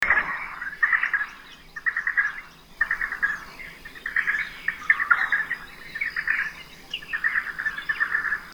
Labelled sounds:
Red Spurfowl (Galloperdix spadicea)
- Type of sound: call
- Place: Pale-Velsao, Goa, India
- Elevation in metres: 10
- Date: 2014-12-10 07:00